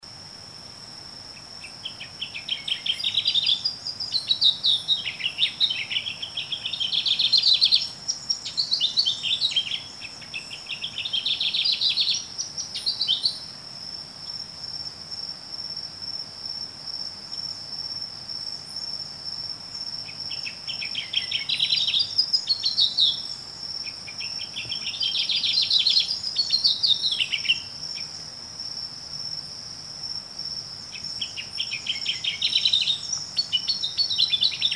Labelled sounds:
Two-banded Warbler (Myiothlypis bivittata)
- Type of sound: duet
- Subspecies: argentinae
- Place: Jujuy: PN Calilegua: Aguas Negras, Argentina
- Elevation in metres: 630
- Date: 2017-03-03 08:30
- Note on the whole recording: Undergrowth of semi-humid forest